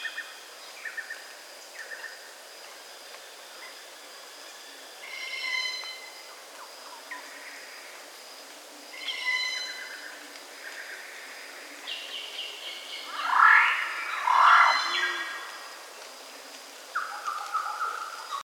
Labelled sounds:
Growling Riflebird (Ptiloris intercedens)
- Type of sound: song